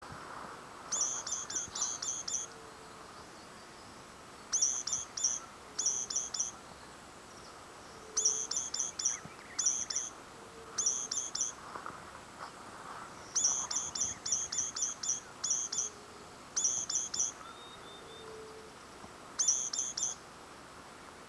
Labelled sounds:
White-throated Hummingbird (Leucochloris albicollis)
- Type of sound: song
- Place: Cerro das Almas - Capão do Leão, Rio Grande do Sul, Brazil
- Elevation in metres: 200
- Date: 2008-10-11 11:48